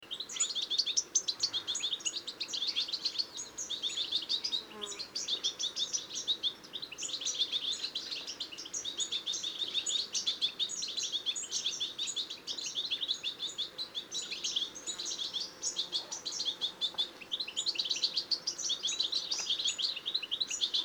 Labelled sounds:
European Goldfinch (Carduelis carduelis)
- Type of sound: begging call
- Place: Hornborgarsjön, Västergötland, Sweden
- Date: 2012-07-27 08:41